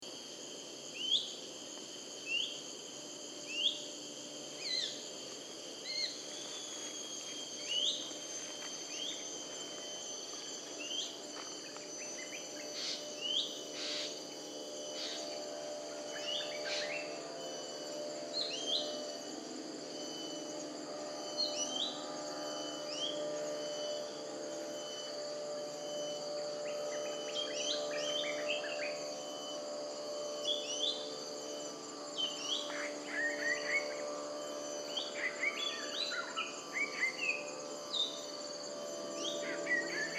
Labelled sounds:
Crow-billed Drongo (Dicrurus annectens)
- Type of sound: call, song
- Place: singapore pulau ubin, Singapore
- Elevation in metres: 5
- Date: 2017-01-17 09:00
- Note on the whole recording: calling from african tulip tree in area of secondary growth. churrs, clicks and whistles. noise of a motorboat in the background